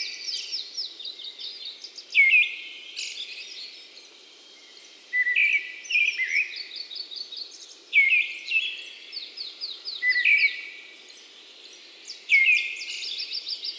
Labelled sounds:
Eyebrowed Thrush (Turdus obscurus)
- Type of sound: song